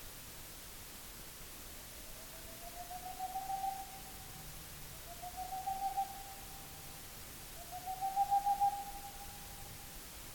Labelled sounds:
Boreal Owl (Aegolius funereus)
- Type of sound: song